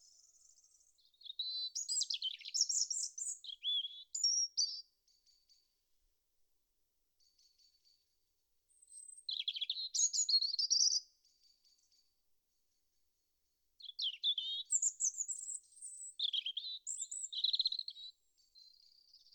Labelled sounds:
European Robin (Erithacus rubecula)
- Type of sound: song